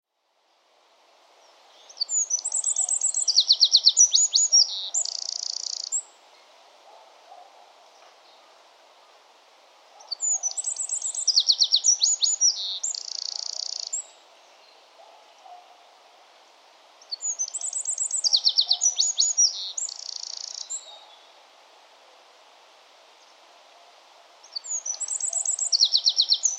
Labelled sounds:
Eurasian Wren (Troglodytes troglodytes)
- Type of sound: song
- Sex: male
- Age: adult
- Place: Sisalde, Ames, A Coruña, Galicia, Spain
- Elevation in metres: 30
- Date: 2023-01-29 11:00
- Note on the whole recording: Practicing the same verse with few variations 16 times